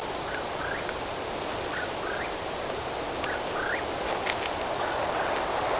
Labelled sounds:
Mexican Whip-poor-will (Antrostomus arizonae)
- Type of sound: Call
- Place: Angeles Crest Highway Mile 67.26, San Gabriel Mountains, Los Angeles County, California, United States
- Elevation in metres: 2200
- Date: 2012-06-16
- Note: Identified by voice but not seen. It was calling from roughly 100 meters down a steep canyon